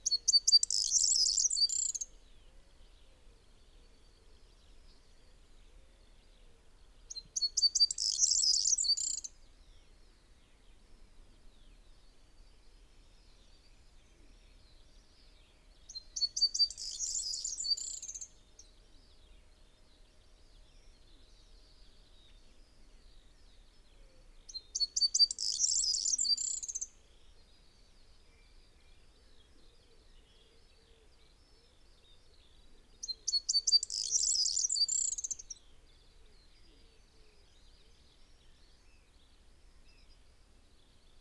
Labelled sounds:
Corn Bunting (Emberiza calandra)
- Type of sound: song